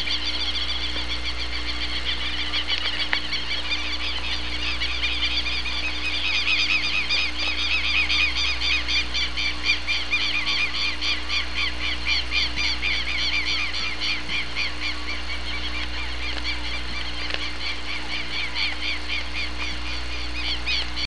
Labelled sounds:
Southern Lapwing (Vanellus chilensis)
- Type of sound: flight call